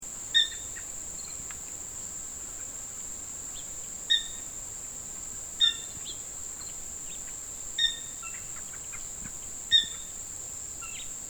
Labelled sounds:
Sora (Porzana carolina)
- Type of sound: call
- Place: Fort Sumner, De Baca County, New Mexico, United States
- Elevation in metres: 1200
- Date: 2017-09-03 13:35
- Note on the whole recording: Single note call repeated while foraging in cattail-willow marsh